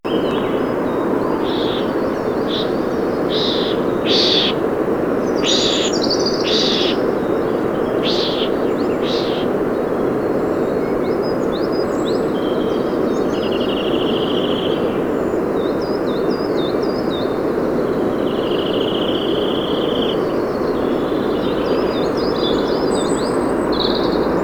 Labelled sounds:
Corsican Nuthatch (Sitta whiteheadi)
- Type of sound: alarm call, song
- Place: Vivario, Haute-Corse, Corsica, France
- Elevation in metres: 1100
- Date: 2014-04-25 08:30
- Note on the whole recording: Recording starts with several time scolding call (alarm/agitation) followed by several times faint song